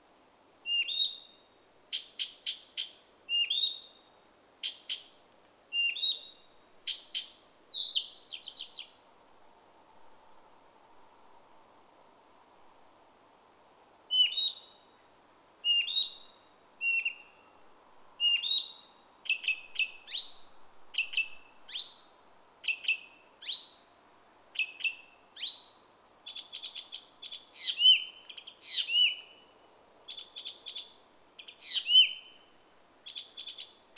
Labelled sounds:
Blyth's Reed Warbler (Acrocephalus dumetorum)